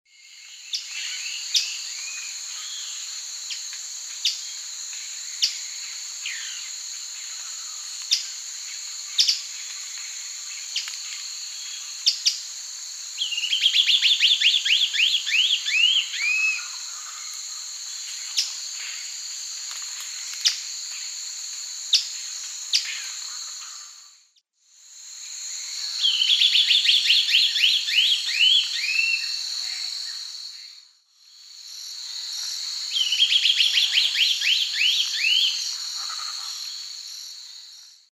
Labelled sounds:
Lunulated Antbird (Oneillornis lunulatus)
- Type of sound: call, song
- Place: Pastaza: Kapawi area, left bank Río Pastaza, Ecuador
- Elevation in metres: 250